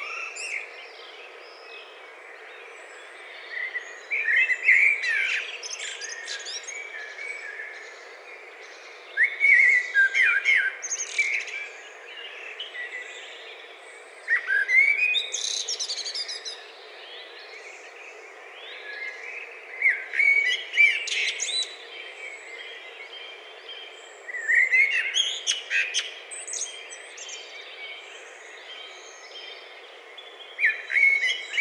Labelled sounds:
Common Blackbird (Turdus merula)
- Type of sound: song